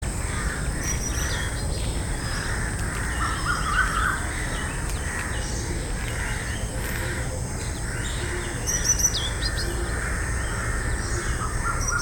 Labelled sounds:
Indian Black-lored Tit (Machlolophus aplonotus)
- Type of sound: call, song
- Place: Bardez (near Calangute), North Goa, Goa, India
- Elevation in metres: 10
- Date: 2013-11-17 06:30